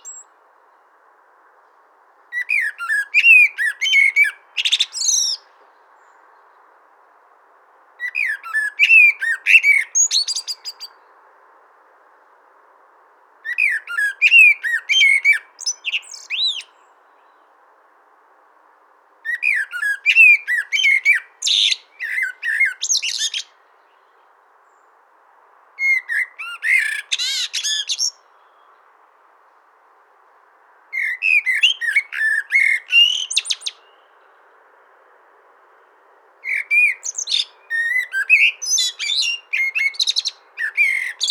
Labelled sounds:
Common Blackbird (Turdus merula)
- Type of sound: song